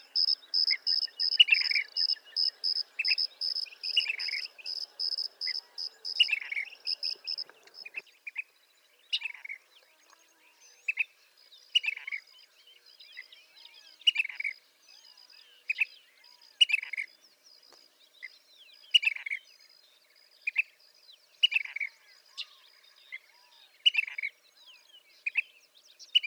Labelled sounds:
Ash-throated Flycatcher (Myiarchus cinerascens)
- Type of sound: dawn song